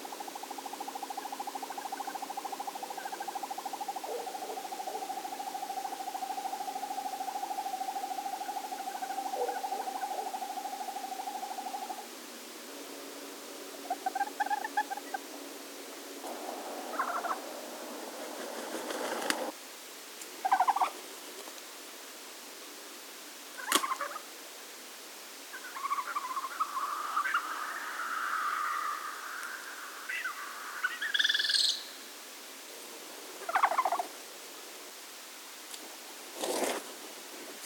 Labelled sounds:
Northern Hawk-Owl (Surnia ulula)